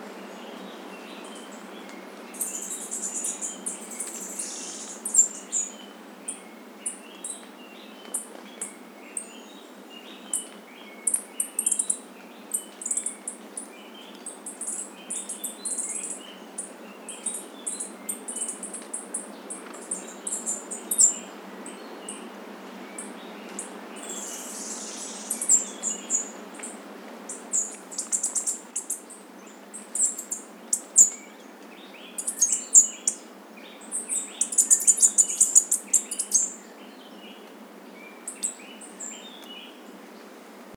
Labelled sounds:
Spangle-cheeked Tanager (Tangara dowii)